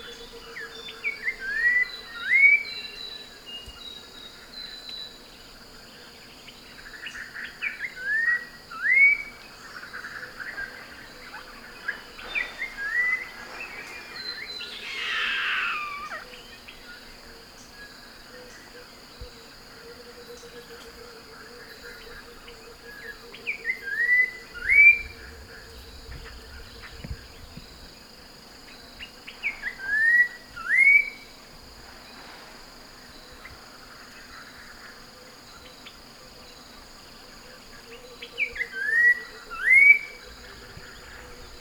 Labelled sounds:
Tanzanian Illadopsis (Illadopsis distans)
- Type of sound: song